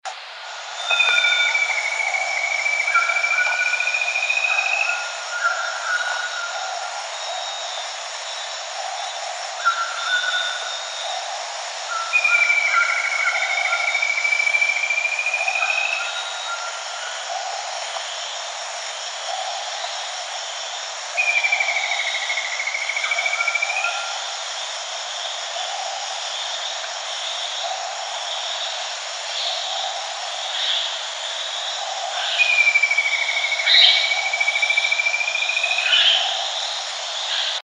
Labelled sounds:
Rufous-capped Antthrush (Formicarius colma)
- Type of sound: song
- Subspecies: colma
- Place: PNN Amacaycau, Leticia, Amazonas, Colombia
- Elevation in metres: 110